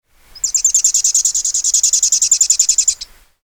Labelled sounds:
Rusty-crowned Tit-Spinetail (Leptasthenura pileata)
- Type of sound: call
- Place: Huascaran NP, E side Abra Portachuelo, Ancash dept., Peru
- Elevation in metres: 4200
- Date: 2016-12-04
- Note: Vocalization reponse to playback